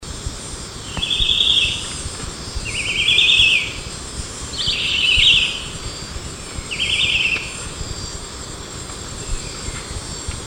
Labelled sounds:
Spotted Woodcreeper (Xiphorhynchus erythropygius)
- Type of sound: song
- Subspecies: aequatorialis
- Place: Esmeraldas: 18.5 road km NNW Alto Tambo, Ecuador
- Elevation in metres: 450
- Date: 1992-02-16 06:50